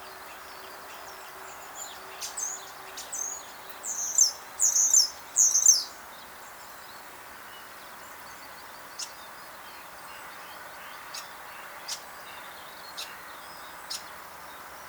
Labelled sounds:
Common Starling (Sturnus vulgaris)